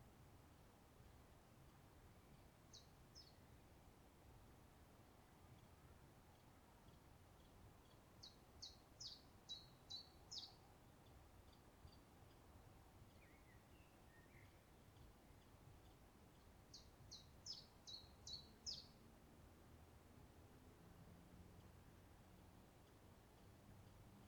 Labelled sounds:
Common Chiffchaff (Phylloscopus collybita)